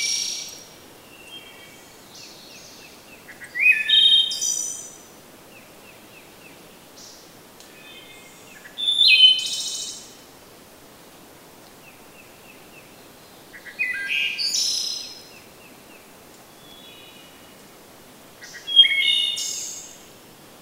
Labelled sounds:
Wood Thrush (Hylocichla mustelina)
- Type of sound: song